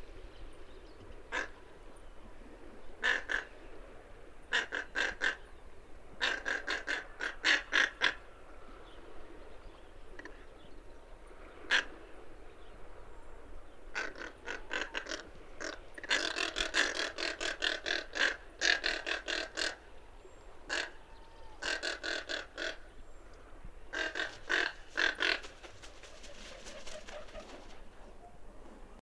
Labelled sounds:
Crested Caracara (Caracara plancus)
- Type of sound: call